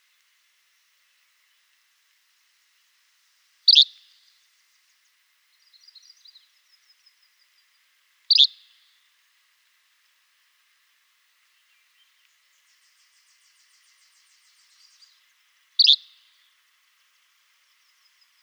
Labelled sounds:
Yellow-bellied Flycatcher (Empidonax flaviventris)
- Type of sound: song